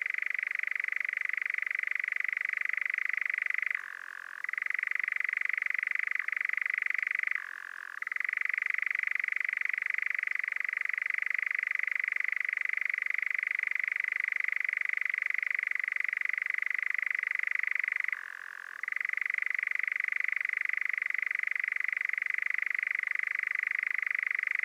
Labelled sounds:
European Nightjar (Caprimulgus europaeus)
- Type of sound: song